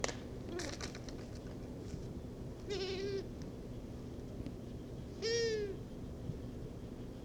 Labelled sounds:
Long-eared Owl (Asio otus)
- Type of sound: modulated song, song
- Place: Villepreux, Yvelines, Île-de-France, France
- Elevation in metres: 80
- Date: 2020-04-01 02:30